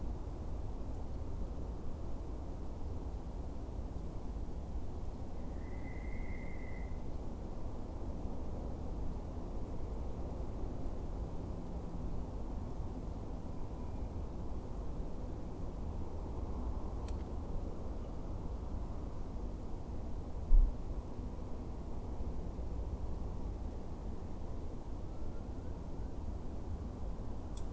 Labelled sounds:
Western Barn Owl (Tyto alba)
- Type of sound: nocturnal flight call
- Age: adult
- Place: Great Britain (near Huddersfield), West Yorkshire, England, United Kingdom
- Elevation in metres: 150
- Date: 2021-03-30 22:37